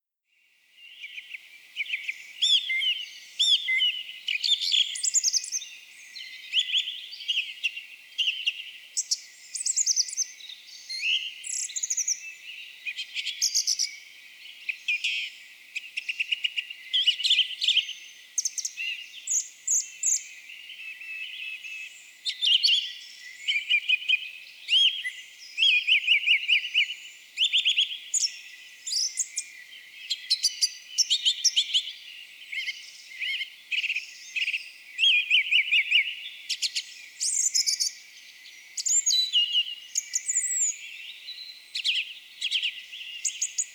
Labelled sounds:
Song Thrush (Turdus philomelos)
- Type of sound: song
- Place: Detmold, Lippe, Nordrhein-Westfalen, Germany
- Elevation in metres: 140
- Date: 2016-05-27 04:18
- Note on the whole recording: Imitation of: European Nuthatch 00:27.30, Common Blackbird 00:30.10, European Goldfinch 00:31.00, Great Tit 00:39.10, White Wagtail 00:50.80